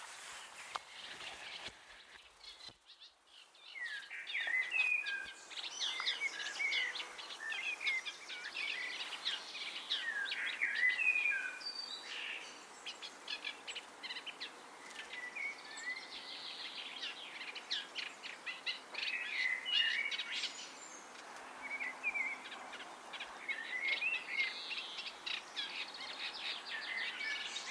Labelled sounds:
Eurasian Reed Warbler (Acrocephalus scirpaceus)
- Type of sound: song
- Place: Hägendorf, Olten, Solothurn, Switzerland
- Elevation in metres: 500
- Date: 2015-06-05 12:41